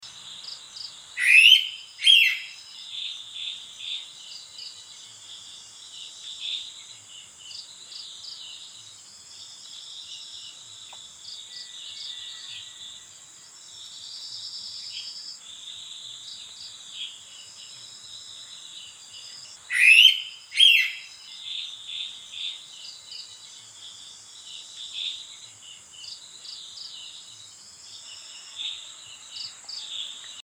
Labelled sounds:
Indian Pitta (Pitta brachyura)
- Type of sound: song
- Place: Udawalawe NP, Uva Province, Sri Lanka
- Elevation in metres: 120
- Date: 2014-12-22